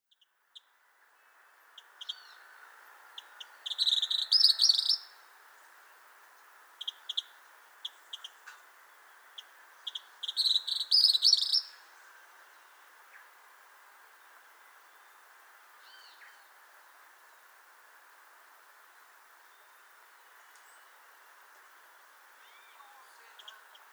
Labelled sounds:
Tropical Kingbird (Tyrannus melancholicus)
- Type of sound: dawn song, song
- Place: CIIDIR-Oaxaca, Santa Cruz Xoxocotlán, Oaxaca, Mexico
- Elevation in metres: 1500
- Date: 2018-10-24 07:00
- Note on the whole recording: Bird perching at the top of a tree in the gardens of the site, which is dominated by scattered trees. Equipment: Ornitronik Parabolic microphone 23" mono and Tascam DR-40. High Pass filter used, normalized recording